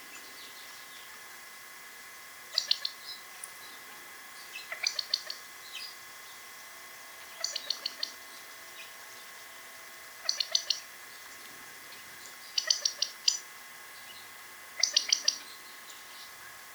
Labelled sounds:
California Quail (Callipepla californica)
- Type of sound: call
- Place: Oasis, Mono County, California, United States
- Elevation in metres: 1500
- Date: 2020-06-21 08:00